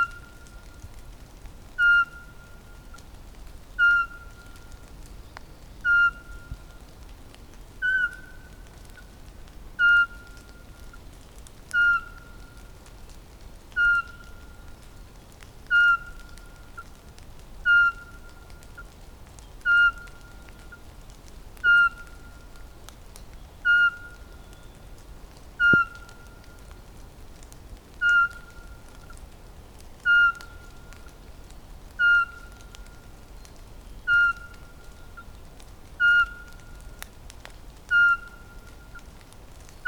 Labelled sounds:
Eurasian Pygmy Owl (Glaucidium passerinum)
- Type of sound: song